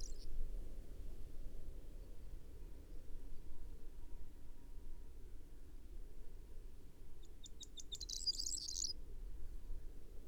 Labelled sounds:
Corn Bunting (Emberiza calandra)
- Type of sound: song